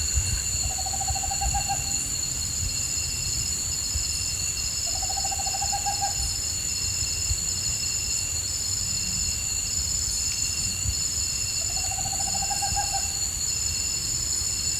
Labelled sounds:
Tropical Screech Owl (Megascops choliba)
- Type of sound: song